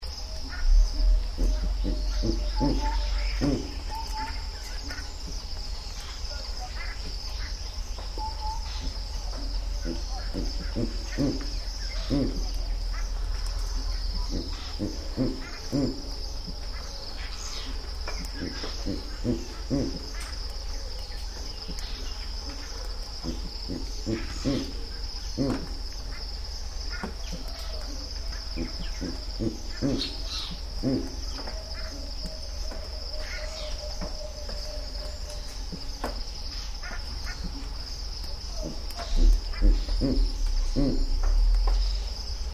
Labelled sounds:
Verreaux's Eagle-Owl (Bubo lacteus)
- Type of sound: call
- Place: South Luangwa National Park Home, Zambia
- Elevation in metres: 510
- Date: 2008-01-20 06:20